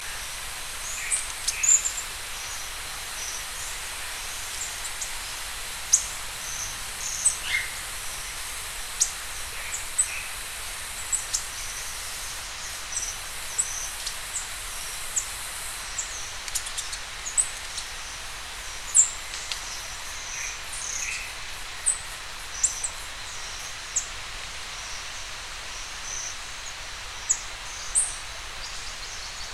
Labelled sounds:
Gilt-edged Tanager (Tangara cyanoventris)